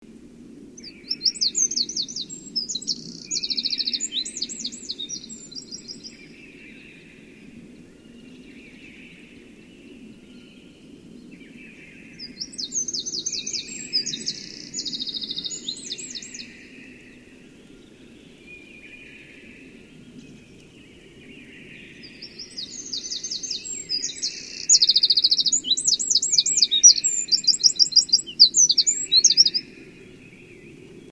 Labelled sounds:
Eurasian Wren (Troglodytes troglodytes)
- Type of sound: song
- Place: L' Auberson VD, Switzerland
- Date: 2007-03-30